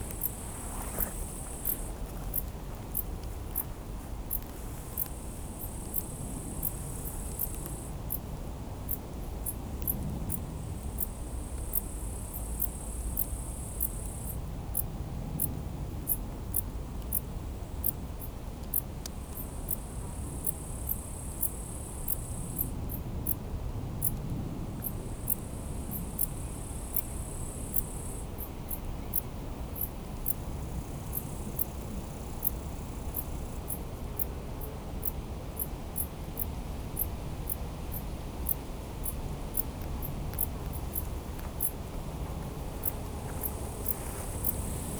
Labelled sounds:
Dark Bush-cricket (Pholidoptera griseoaptera)
- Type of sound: calling song
- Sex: male
- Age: adult
- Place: Cheboksary, Gorod Cheboksary, Chuvashia, Russian Federation
- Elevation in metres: 140
- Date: 2023-08-30 12:30